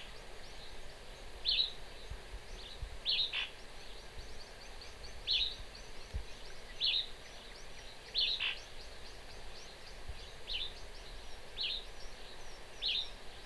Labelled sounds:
Sierran Elaenia (Elaenia pallatangae)
- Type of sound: dawn song